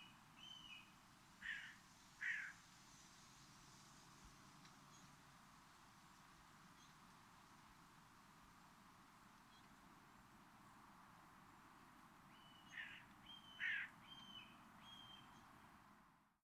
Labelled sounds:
Common Buzzard (Buteo buteo)
- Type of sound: begging call